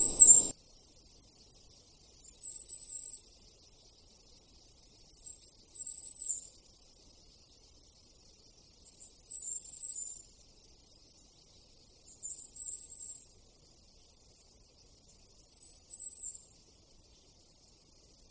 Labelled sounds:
Chestnut-crowned Warbler (Phylloscopus castaniceps)